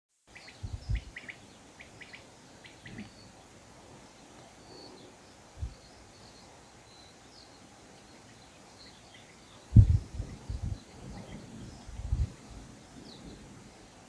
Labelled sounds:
Common Quail (Coturnix coturnix)
- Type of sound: song
- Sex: male
- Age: adult
- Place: Küküler, Süloğlu, Edirne, Turkey
- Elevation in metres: 160
- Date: 2020-05-04 12:00